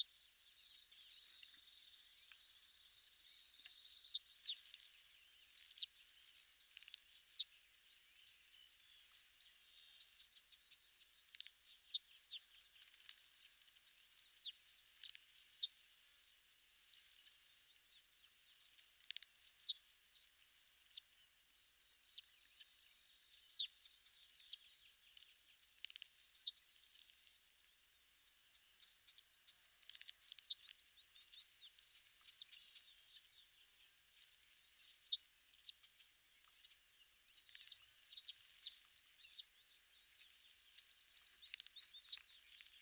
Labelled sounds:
Blue-black Grassquit (Volatinia jacarina)
- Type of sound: song